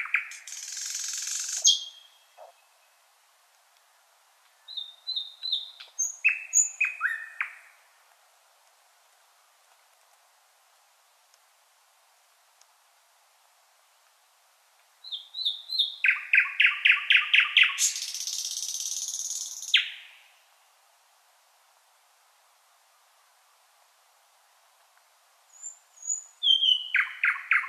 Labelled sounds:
Thrush Nightingale (Luscinia luscinia)
- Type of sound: song